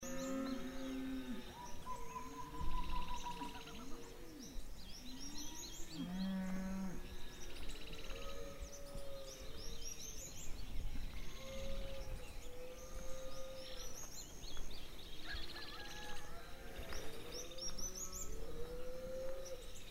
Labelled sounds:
Black-legged Seriema (Chunga burmeisteri)
- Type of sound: song
- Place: Palma Chueca, Rivadavia, Salta, Argentina
- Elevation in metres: 200
- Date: 2011-01-19 6:00